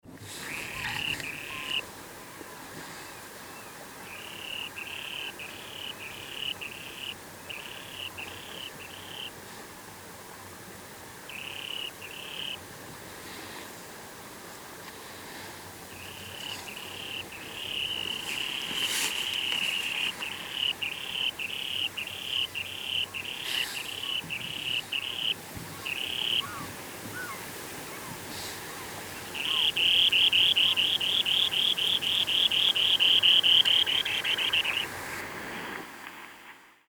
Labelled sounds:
Spoon-billed Sandpiper (Calidris pygmaea)
- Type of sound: song
- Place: Beringovsky Coast, Anadyrsky District, Chukotskiy, Russian Federation
- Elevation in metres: 20
- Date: 2019-06-12 05:30
- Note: Male singing in the territory with female, close to a neighbouring pair. Egg-laying period. Telinga with 2 DPA 4060 to Mixpre-3